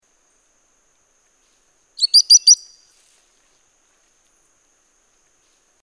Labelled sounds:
Semicollared Hawk (Accipiter collaris)
- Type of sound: call
- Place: Chical road, Carchi, Ecuador
- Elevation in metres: 2050
- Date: 2011-08-01 14:00
- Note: calls from an adult (I believe male) bird after playback. A Barred Hawk had just appeared close-by overhead, though, and the bird may have been calling in response to that as well